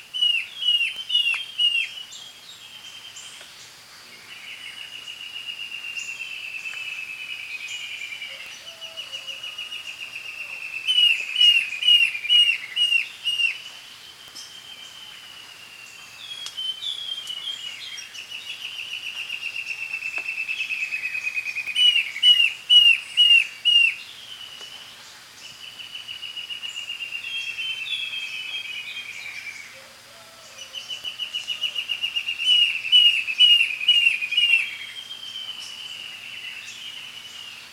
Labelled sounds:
Blue-lored Antbird (Percnostola immaculata)
- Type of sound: song